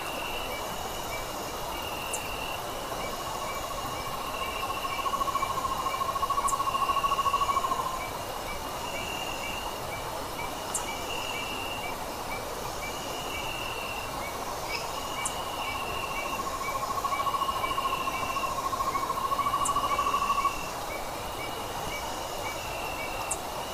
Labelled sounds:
Buff-fronted Owl (Aegolius harrisii)
- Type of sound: song
- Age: adult
- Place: Água Doce, Santa Catarina, Brazil
- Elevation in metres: 1100
- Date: 2024-02-06 20:44